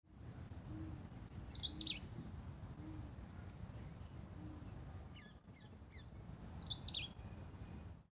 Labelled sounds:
Indian Robin (Copsychus fulicatus)
- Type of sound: song
- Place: New Delhi, South Delhi, Delhi, India
- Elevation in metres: 240
- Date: 2017-02-09 09:30
- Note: An adult male was seen singing the short but melodious song that they are known to sing at the onset of spring